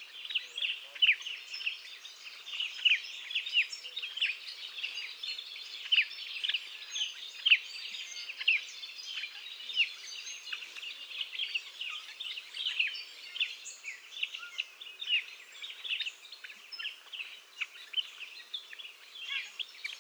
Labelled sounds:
Grey Silky-flycatcher (Ptiliogonys cinereus)
- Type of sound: call